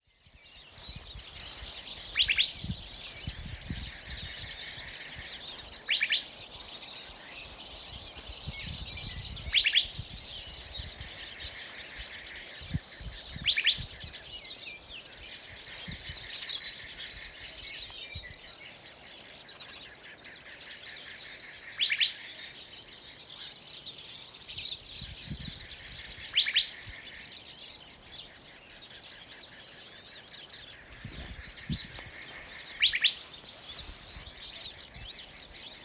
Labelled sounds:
Curve-billed Thrasher (Toxostoma curvirostre)
- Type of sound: song
- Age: adult
- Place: Dave Jasper's Yard in Portal, Cochise County, Arizona, United States
- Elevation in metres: 1500
- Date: 2021-04-28 7:06
- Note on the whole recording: Natural vocalizations from the ground under seed feeder. Many birds in this back yard feeders